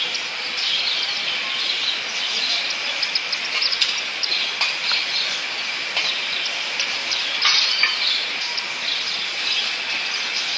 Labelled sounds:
Sick's Swift (Chaetura meridionalis)